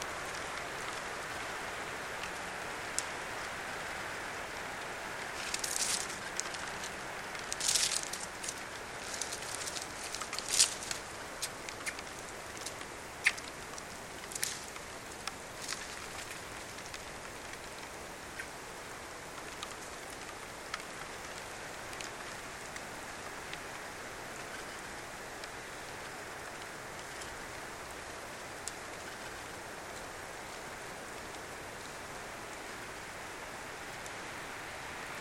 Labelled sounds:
Siberian Jay (Perisoreus infaustus)
- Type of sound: alarm call, call
- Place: Bäsksjö, Vilhelmina, Västerbotten, Sweden
- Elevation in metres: 460
- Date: 2019-04-01 08:14
- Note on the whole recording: Odd Turdus merula like or sneezing call best heard 01:09-01:16, 00:00-00:17, 00:30-00:45 and 02:09-. Mimicry of Squirrel (Sciurus vulgaris), like XC502118? Near feeder